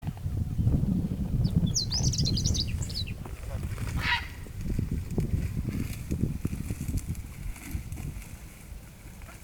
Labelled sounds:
Grey Heron (Ardea cinerea)
- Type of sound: flight call
- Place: Khasanskiy rayon, Primorskiy kray, Russian Federation
- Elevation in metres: 130
- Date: 2015-05-13 06:00